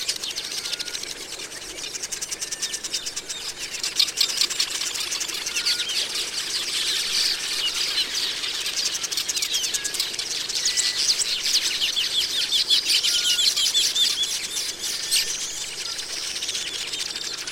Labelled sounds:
Village Weaver (Ploceus cucullatus)
- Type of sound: song